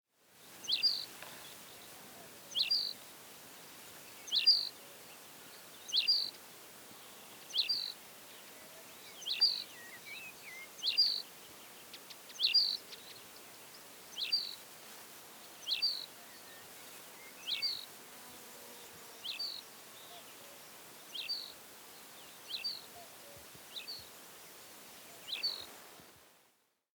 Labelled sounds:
Tawny Pipit (Anthus campestris)
- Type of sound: song
- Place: Darkesh, Maneh Va Samalqan, North Khorasan Province, Iran
- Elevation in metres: 1700
- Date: 2022-04-30 15:05